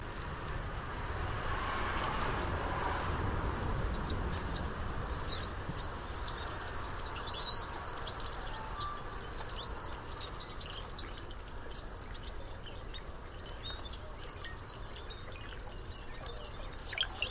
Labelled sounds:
Bronzed Cowbird (Molothrus aeneus)
- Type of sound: call
- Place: La picota jardin de piedra venta de tequila artesanal Ciudad Victoria, Tamaulipas, Mexico
- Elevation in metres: 220
- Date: 2016-03-29 14:30